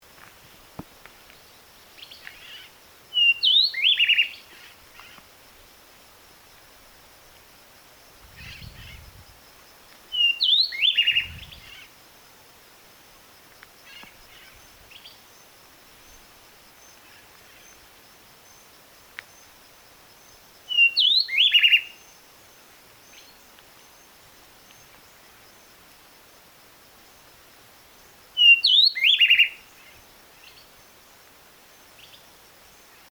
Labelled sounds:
Speckle-breasted Wren (Pheugopedius sclateri)
- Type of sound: song
- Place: Colibri Trail, Rio Ayampe Reserve, Manabí Province, Ecuador
- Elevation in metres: 30
- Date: 2017-12-08 17:00
- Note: From under story of dry forest, foraging in a viney tangle about 20ft away